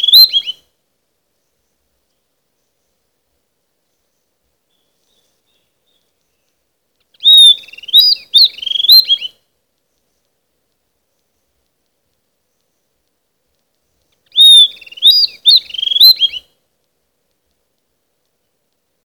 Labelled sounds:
Southern Antpipit (Corythopis delalandi)
- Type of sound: song